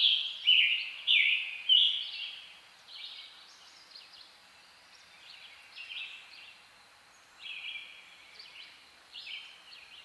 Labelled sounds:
Scarlet Tanager (Piranga olivacea)
- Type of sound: song